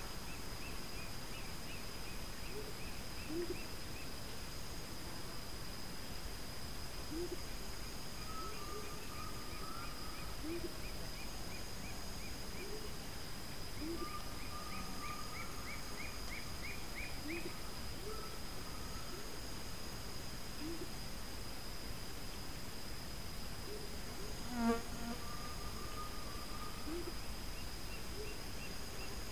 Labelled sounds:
Rusty-breasted Nunlet (Nonnula rubecula)
- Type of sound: song